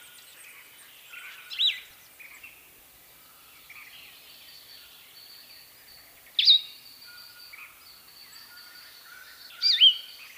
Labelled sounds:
Cassin's Vireo (Vireo cassinii)
- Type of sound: song